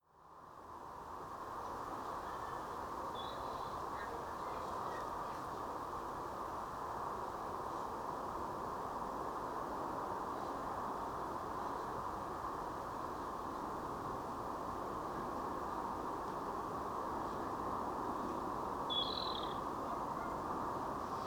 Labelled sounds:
Water Rail (Rallus aquaticus)
- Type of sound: nocturnal flight call
- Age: adult
- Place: Norwich, Norfolk, England, United Kingdom
- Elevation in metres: 10
- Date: 2022-04-03 20:49